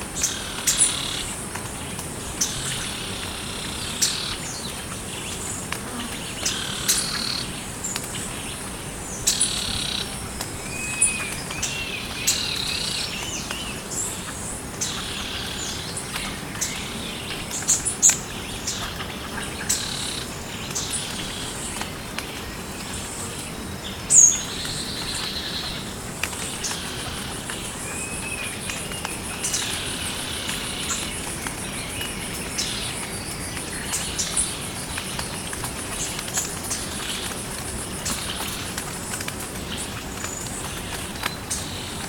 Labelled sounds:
Rufous-capped Spinetail (Synallaxis ruficapilla)
- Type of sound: call